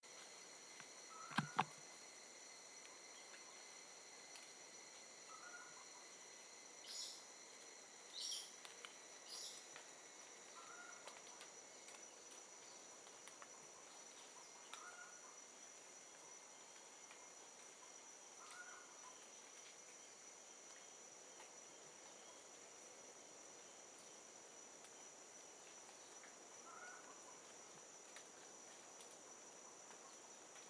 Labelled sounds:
Red Junglefowl (Gallus gallus)
- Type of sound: call
- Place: Ipota gardens, Vanuatu
- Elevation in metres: 45
- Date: 2020-12-27 05:23